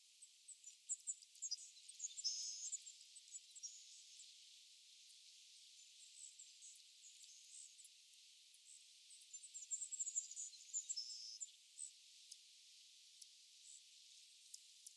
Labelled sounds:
Savannah Sparrow (Passerculus sandwichensis)